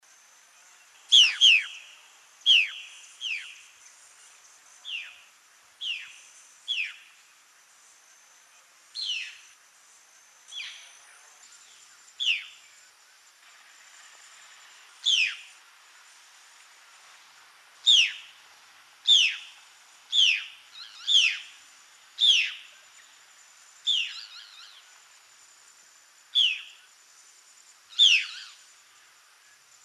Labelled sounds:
Violaceous Jay (Cyanocorax violaceus)
- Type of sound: call
- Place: Igarapé Santa Rosa, Santa Rosa do Purus, Acre, Brazil
- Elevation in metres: 200
- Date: 2008-08-07 17:30
- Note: DCB 630-7